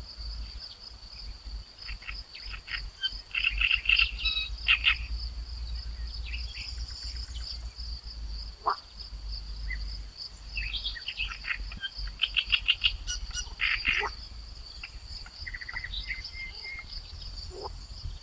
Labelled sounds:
Great Reed Warbler (Acrocephalus arundinaceus)
- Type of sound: song